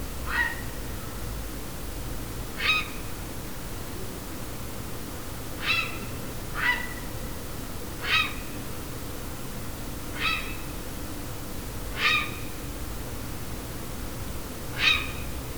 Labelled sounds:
Grey Heron (Ardea cinerea)
- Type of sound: nocturnal flight call